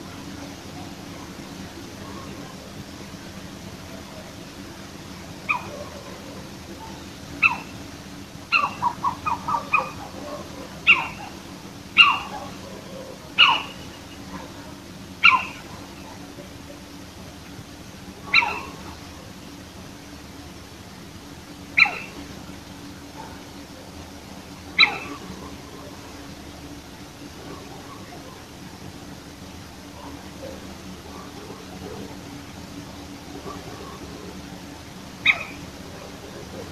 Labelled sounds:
Little Owl (Athene noctua)
- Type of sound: call